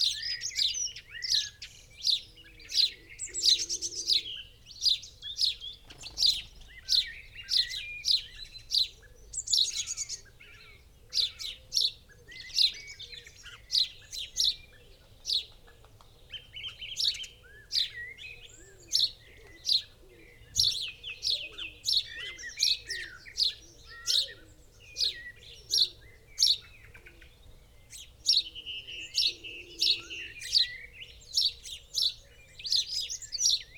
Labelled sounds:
Dunnock (Prunella modularis)
- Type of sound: song